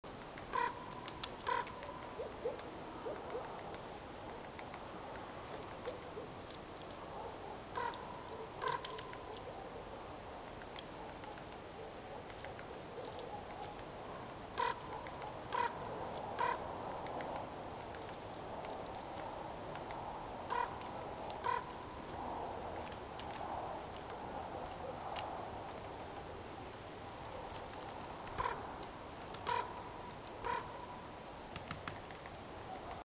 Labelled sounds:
Northern Raven (Corvus corax)
- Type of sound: call
- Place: Uniejów, Poland
- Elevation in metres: 102
- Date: 2012-02-11 17:36